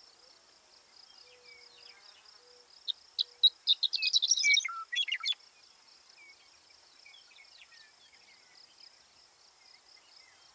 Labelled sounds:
Horned Lark (Eremophila alpestris)
- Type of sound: song